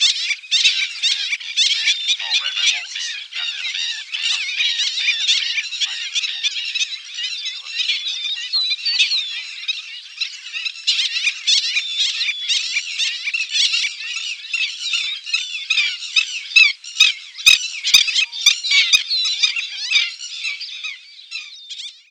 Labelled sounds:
White-tailed Lapwing (Vanellus leucurus)
- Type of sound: call
- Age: adult
- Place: Pivot Fields, Dubai, United Arab Emirates
- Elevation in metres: 30
- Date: 2018-04-27 13:00